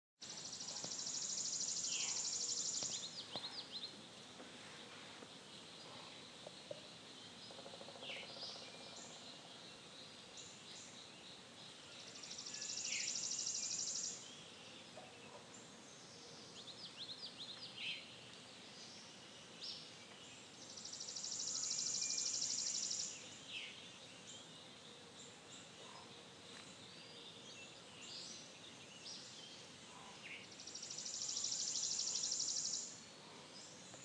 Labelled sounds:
Worm-eating Warbler (Helmitheros vermivorum)
- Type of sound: song
- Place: Duck Creek Township (near Puxico), Stoddard County, Missouri, United States
- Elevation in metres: 100
- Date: 2015-05-28 10:30
- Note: Observed while walking the board walk